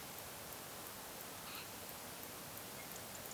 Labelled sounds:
Common Snipe (Gallinago gallinago)
- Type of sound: nocturnal flight call
- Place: Gif-sur-Yvette, Essonne, Île-de-France, France
- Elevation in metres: 70
- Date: 2021-01-10 18:00